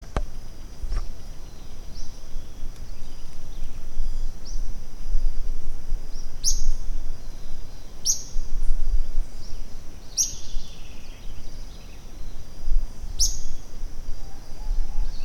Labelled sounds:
Olive-faced Flatbill (Tolmomyias viridiceps)
- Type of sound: song
- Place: Villa Rica area, Pasco, Peru
- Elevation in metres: 1500
- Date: 2013-06-30 14:00